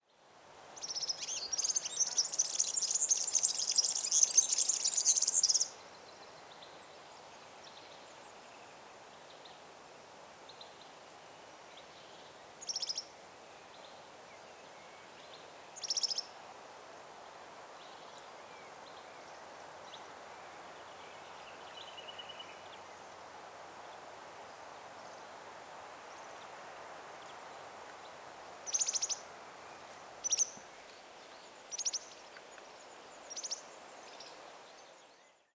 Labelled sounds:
European Serin (Serinus serinus)
- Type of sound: call, flight call
- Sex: male
- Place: Forêt du Remel, Menzel Jemil, Gouvernorat de Bizerte, Tunisia
- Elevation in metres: 70
- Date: 2015-05-11 17:00
- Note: Song, then call, then flight call. High-pass filtered (1000Hz, 6dB)